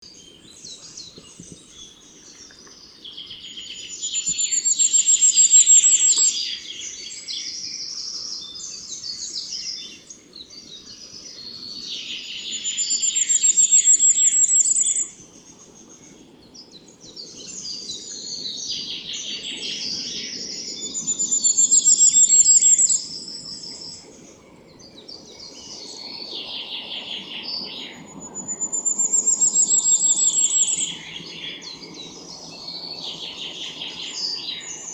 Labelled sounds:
Common Firecrest (Regulus ignicapilla)
- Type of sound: song
- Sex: male
- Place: Ryds Ängar Skövde, Västra Götalands län, Sweden
- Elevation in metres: 220
- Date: 2021-06-03 04:10